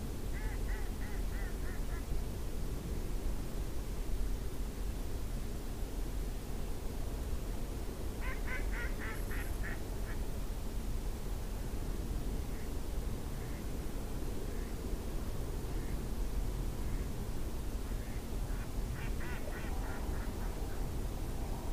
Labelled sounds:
Mallard (Anas platyrhynchos)
- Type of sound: call
- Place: Strandcamping Groede, camping in Zeeland direct aan zee (near Groede), Sluis, Zeeland, Netherlands
- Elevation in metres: 0
- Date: 2020-10-17 23:07
- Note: De opname is niet aangepast. Biotoop bestaat uit velden omzoomd door struiken en bomen die beschutting bieden, omgeven door: oevers en rietmoerassen, zoet open water, schorren, slikken, duinlandschap en zeekust